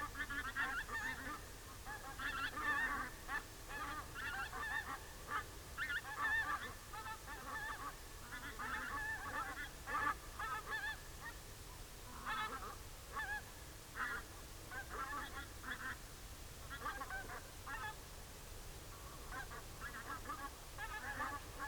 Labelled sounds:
Pink-footed Goose (Anser brachyrhynchus)
- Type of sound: nocturnal flight call